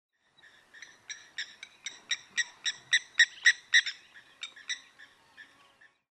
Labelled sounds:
Blacksmith Lapwing (Vanellus armatus)
- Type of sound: call
- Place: Ladysmith area, Kwazulu-Natal, South Africa
- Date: 2014-10-27 10:00